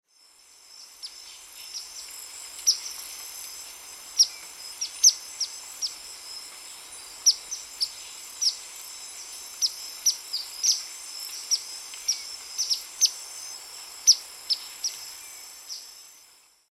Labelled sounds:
White-thighed Swallow (Atticora tibialis)
- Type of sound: flight call
- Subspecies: minima
- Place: Esmeraldas: Playa de Oro, village and vicinity, Río Santiago, Ecuador
- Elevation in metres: 60
- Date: 1996-06-22
- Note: Moore et al. 2013: Bird Sounds of Ecuador DVD 4-6 birds. Edited